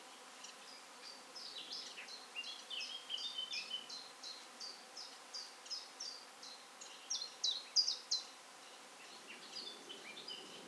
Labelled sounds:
Common Chiffchaff (Phylloscopus collybita)
- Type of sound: song